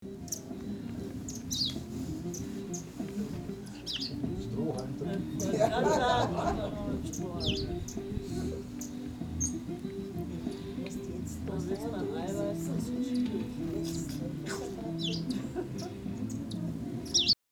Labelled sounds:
Painted Whitestart (Myioborus pictus)
- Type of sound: call
- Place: Posada Barrancas - Copper Canyon, Mexico
- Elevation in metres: 2300
- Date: 2013-02-26 07:30
- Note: bird calling in tree close to Hotel Mirador - Copper Canyon - sorry about talking german tourist